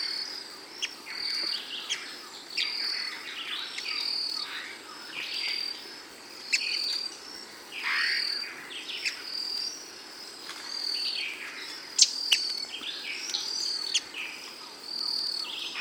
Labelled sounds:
Streak-capped Antwren (Terenura maculata)
- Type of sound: call